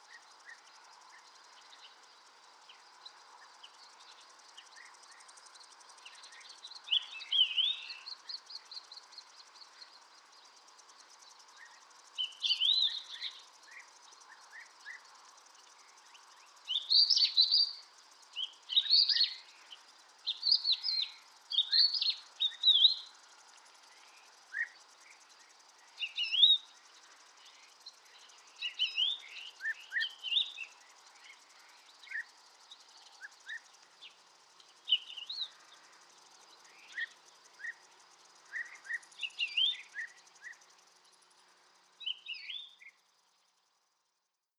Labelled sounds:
Thekla's Lark (Galerida theklae)
- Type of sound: song